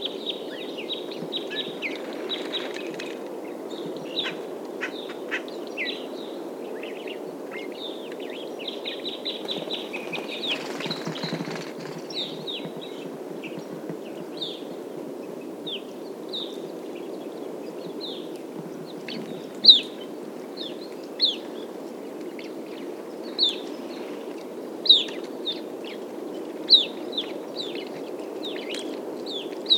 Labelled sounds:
Evening Grosbeak (Hesperiphona vespertina)